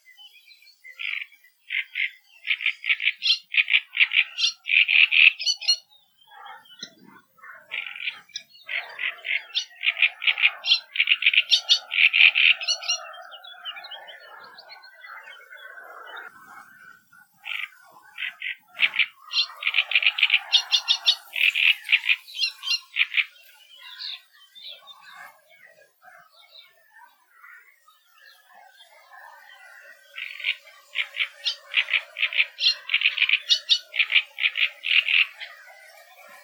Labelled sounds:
Great Reed Warbler (Acrocephalus arundinaceus)
- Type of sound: song